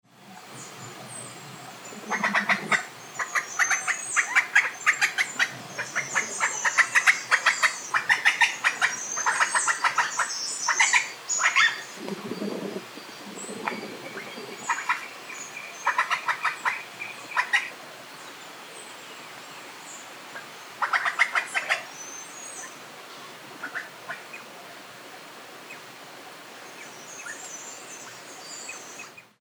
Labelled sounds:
Russet-backed Oropendola (Psarocolius angustifrons)
- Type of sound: call
- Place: RNA Arrierito Antioqueño, Anorí, Antioquia, Colombia
- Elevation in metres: 1500
- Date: 2017-01-23 08:40